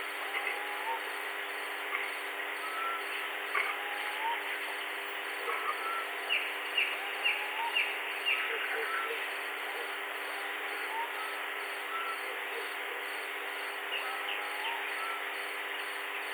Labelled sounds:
Tawny Owl (Strix aluco)
- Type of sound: song